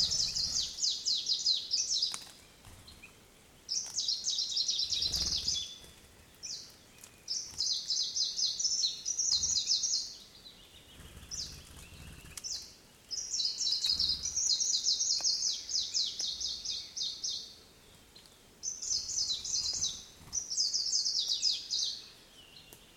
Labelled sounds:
Greenish Warbler (Phylloscopus trochiloides)
- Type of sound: song